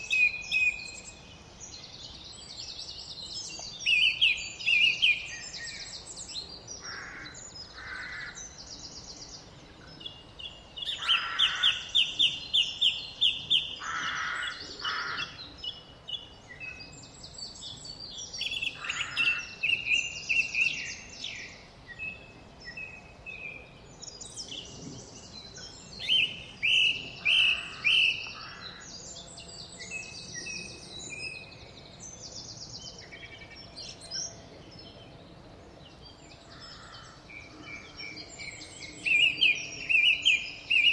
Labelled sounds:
Song Thrush (Turdus philomelos)
- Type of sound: song